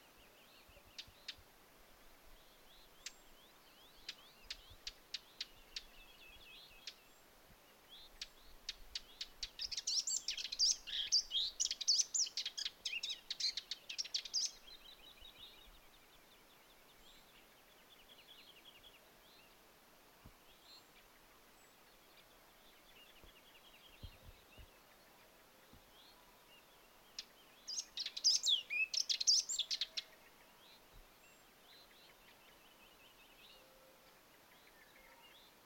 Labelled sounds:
Eastern Subalpine Warbler (Curruca cantillans)
- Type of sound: call, song
- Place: Serranía de Cuenca (La Huérguina), Cuenca, Castilla-La Mancha, Spain
- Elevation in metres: 1200
- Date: 2021-06-13 10:00